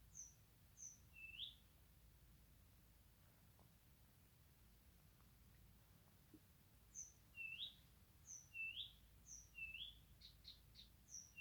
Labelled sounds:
Blyth's Reed Warbler (Acrocephalus dumetorum)
- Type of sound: song